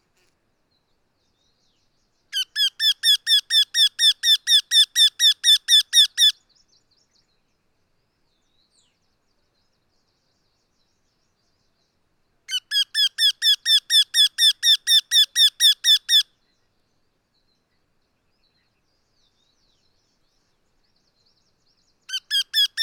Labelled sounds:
Eurasian Wryneck (Jynx torquilla)
- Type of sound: song